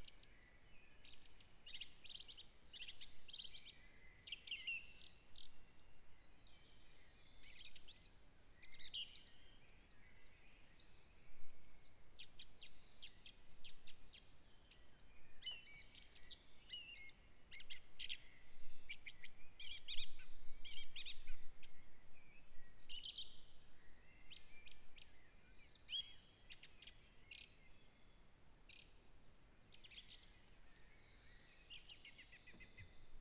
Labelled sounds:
Song Thrush (Turdus philomelos)
- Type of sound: song